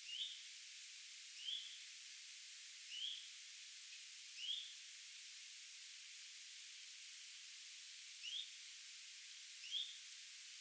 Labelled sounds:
Common Chiffchaff (Phylloscopus collybita)
- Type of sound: call